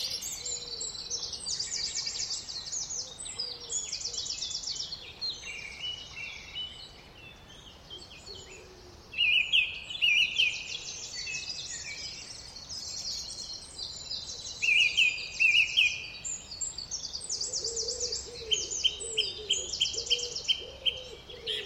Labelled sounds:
Song Thrush (Turdus philomelos)
- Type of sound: song